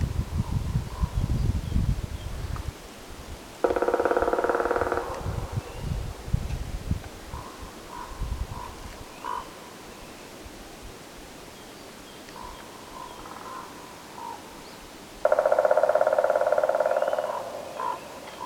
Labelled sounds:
Black Woodpecker (Dryocopus martius)